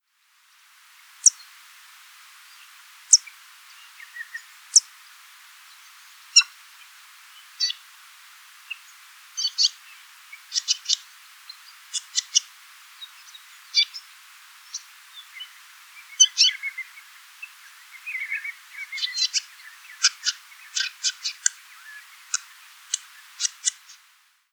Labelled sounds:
Desert Cisticola (Cisticola aridulus)
- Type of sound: call
- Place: Klerksdorp, Southern DC, North West, South Africa
- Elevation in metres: 1400
- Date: 2019-06-24 09:30
- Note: Bird perched on fence at side of road. Calls made during non-breeding season